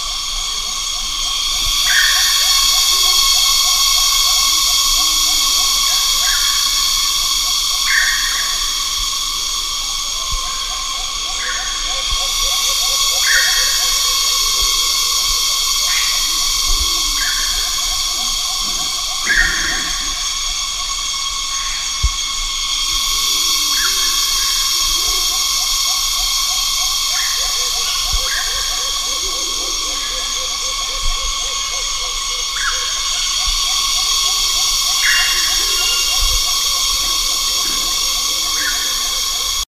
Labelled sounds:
Amboyna Cuckoo-Dove (Macropygia amboinensis)
- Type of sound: song